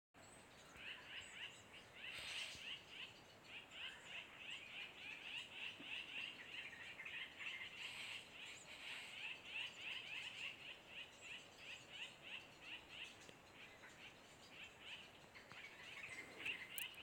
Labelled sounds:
Grey-olive Greenbul (Phyllastrephus cerviniventris)
- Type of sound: song
- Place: kwakilusu, oloitoktok, Kenya
- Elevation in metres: 1400
- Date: 2020-06-06 10:12